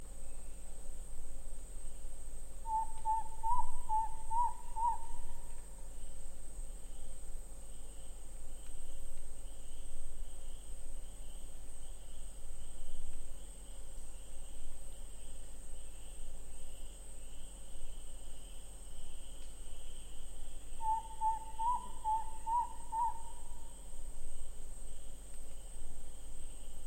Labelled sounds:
Spotted Antpitta (Hylopezus macularius)
- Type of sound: call
- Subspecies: macularius
- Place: Iwokrama Resource Centre, Guyana
- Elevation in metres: 100
- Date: 2010-03-14 17:15